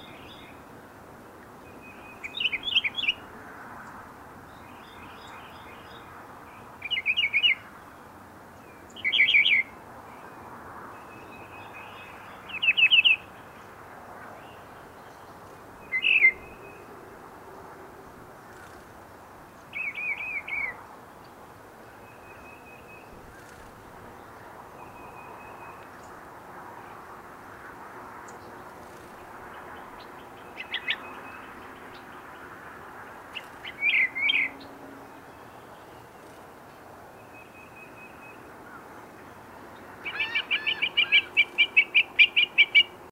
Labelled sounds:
Northern Mockingbird (Mimus polyglottos)
- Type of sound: song